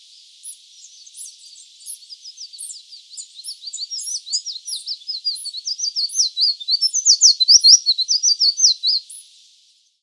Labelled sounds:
Golden-fronted Whitestart (Myioborus ornatus)
- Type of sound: song
- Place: Cajamarca, Tolima, Colombia
- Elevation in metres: 2500
- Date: 2013-03-23 11:30
- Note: Ref OHM349. Un individuo observado cantando en arbusto en borde de bosque en estrato bajo (3m)